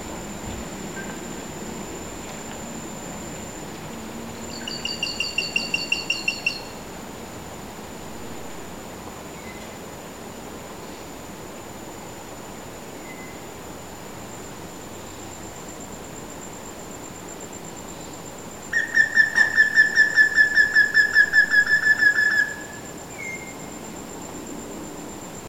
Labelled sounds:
Scarlet-rumped Cacique (Cacicus microrhynchus)
- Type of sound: duet